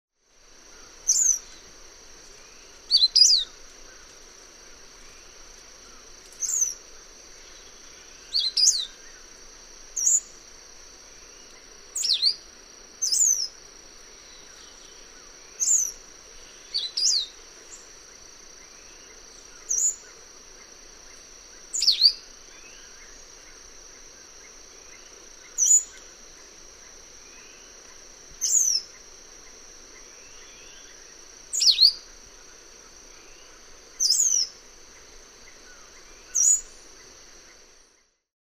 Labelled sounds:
White-naped Brushfinch (Atlapetes albinucha)
- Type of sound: song
- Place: Finca Rubel Chaim, Alta Verapaz, Guatemala
- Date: 2024-02-18 06:00